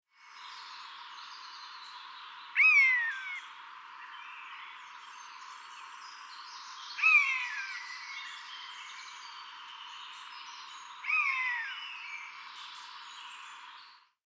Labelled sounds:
Common Buzzard (Buteo buteo)